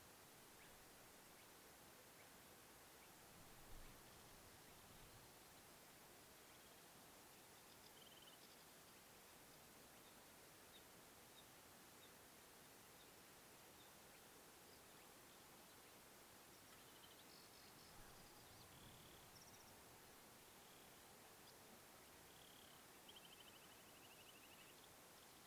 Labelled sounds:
Spotted Crake (Porzana porzana)
- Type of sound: song